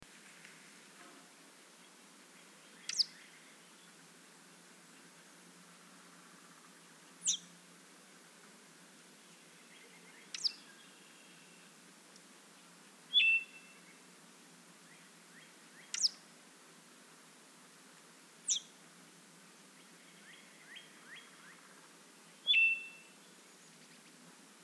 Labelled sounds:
Eastern Towhee (Pipilo erythrophthalmus)
- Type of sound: call, song
- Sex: male
- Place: Elsen's Hill, DuPage County, Illinois, United States
- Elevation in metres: 240
- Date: 2018-04-29 09:03
- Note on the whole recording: The beginning of this recording may represent a form of the "complex song", but I am not certain. About 1.5 minutes into the recording, the bird drops to the ground and calls (sings?) while foraging, and then returns to its perch about a minute later